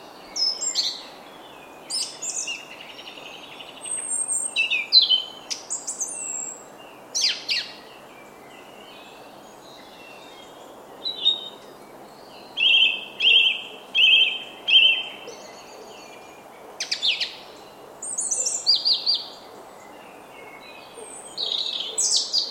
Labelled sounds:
Song Thrush (Turdus philomelos)
- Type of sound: song